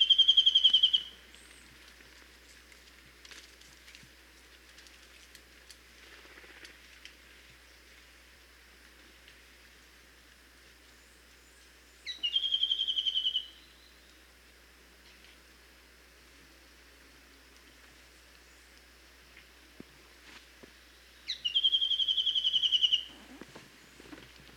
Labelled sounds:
Trilling Gnatwren (Ramphocaenus melanurus)